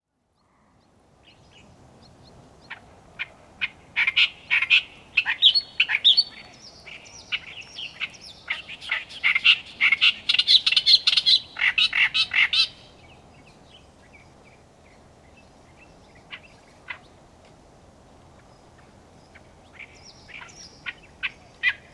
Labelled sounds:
Clamorous Reed Warbler (Acrocephalus stentoreus)
- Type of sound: song
- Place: Xihuanhai Line, Dali, Yunnan, China
- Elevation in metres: 2000
- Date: 2023-07-14 19:24